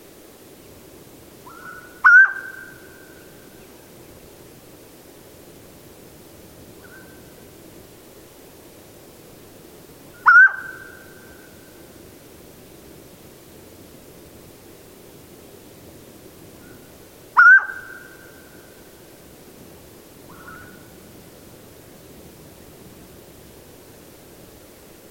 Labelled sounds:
Mountain Quail (Oreortyx pictus)
- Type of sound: call